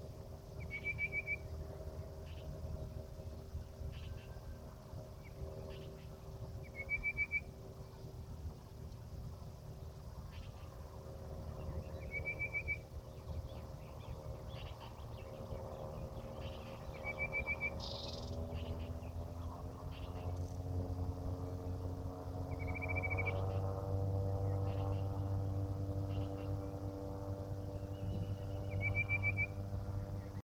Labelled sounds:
Black-chinned Babbler (Cyanoderma pyrrhops)
- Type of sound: song